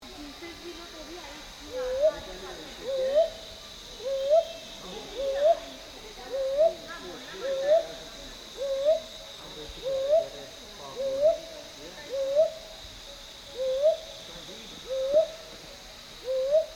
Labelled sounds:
Brown Hawk-Owl (Ninox scutulata)
- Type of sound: song
- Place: Nameri National Park, Assam, India
- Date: 2009-02-09